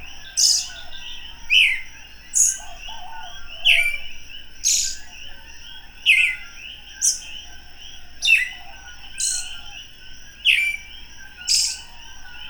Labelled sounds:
Red-legged Thrush (Turdus plumbeus)
- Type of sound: song